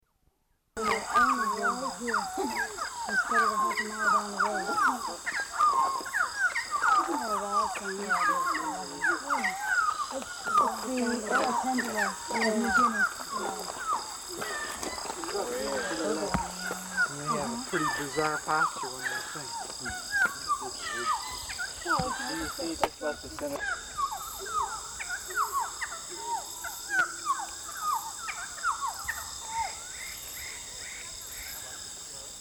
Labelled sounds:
New Guinea Friarbird (Philemon novaeguineae)
- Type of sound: call
- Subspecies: novaeguineae
- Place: Boys Town Road, Kiunga, Western Province, Papua New Guinea
- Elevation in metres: 60
- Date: 1996-08-04
- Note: Talking. Reference: NG1: 57:50-58:23